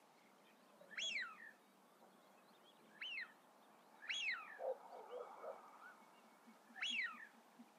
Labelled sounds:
Eurasian Wigeon (Mareca penelope)
- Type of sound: call
- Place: Storkower Salzwiesen (near Storkow (Mark)), Brandenburg, Germany
- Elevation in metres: 40
- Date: 2020-04-22 04:37